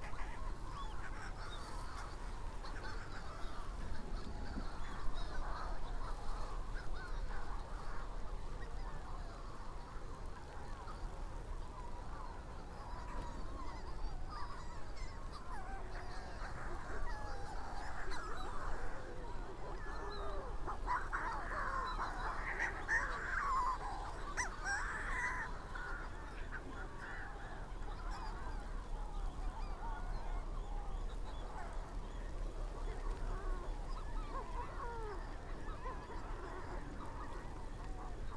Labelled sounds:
Manx Shearwater (Puffinus puffinus)
- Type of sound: call